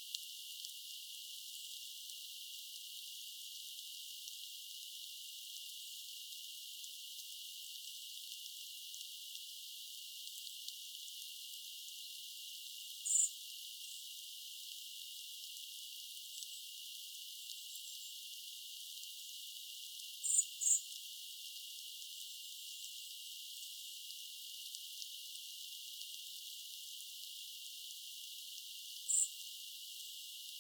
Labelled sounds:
Common Blackbird (Turdus merula)
- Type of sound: flight call